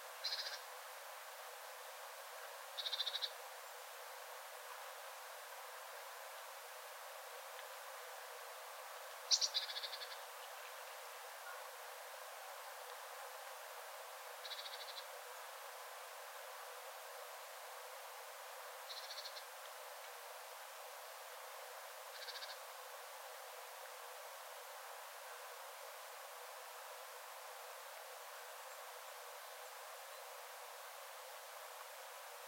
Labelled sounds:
Marsh Tit (Poecile palustris)
- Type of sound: call